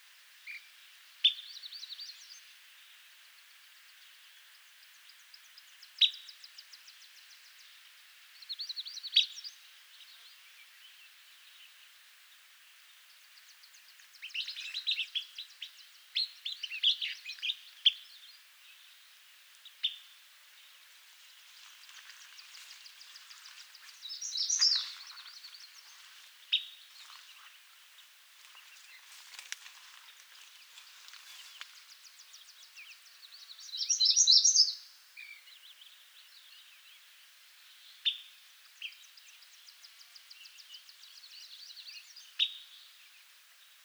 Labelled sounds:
Alder Flycatcher (Empidonax alnorum)
- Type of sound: call